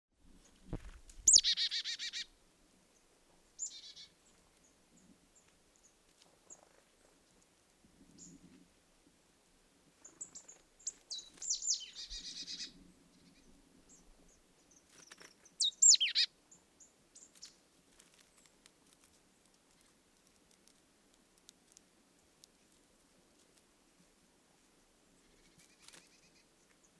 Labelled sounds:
Marsh Tit (Poecile palustris)
- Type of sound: call
- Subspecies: stagnatilis
- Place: Białowieża Forest, Poland
- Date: 2009-12-06 9:45